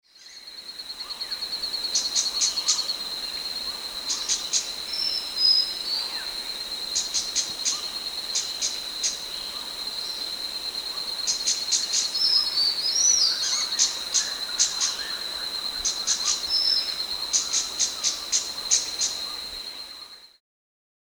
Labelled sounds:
Rufous-browed Flycatcher (Anthipes solitaris)
- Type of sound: song
- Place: Deo Nui San, Vietnam
- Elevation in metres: 1300